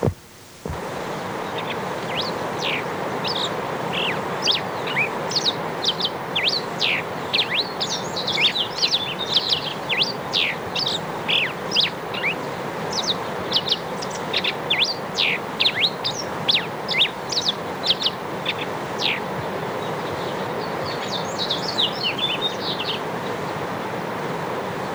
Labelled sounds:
Black-and-chestnut Warbling Finch (Poospiza whitii)
- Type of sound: song